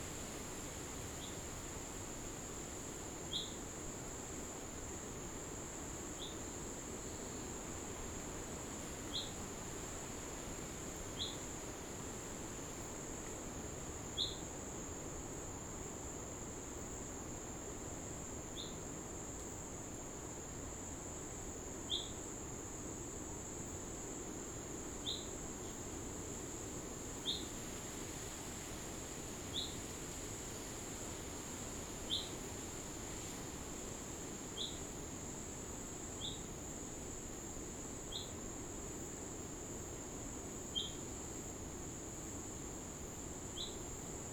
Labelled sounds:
Melanesian Whistler (Pachycephala chlorura)
- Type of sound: song